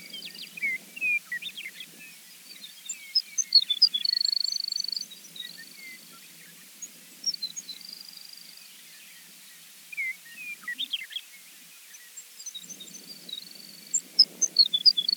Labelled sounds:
Baird's Sparrow (Centronyx bairdii)
- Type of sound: song